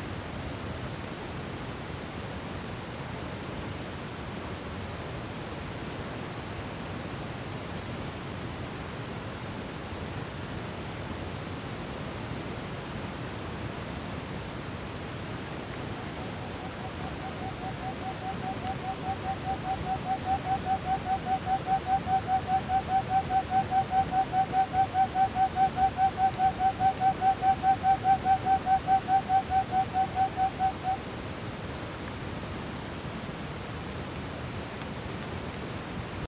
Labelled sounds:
Rufescent Screech Owl (Megascops ingens)
- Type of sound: song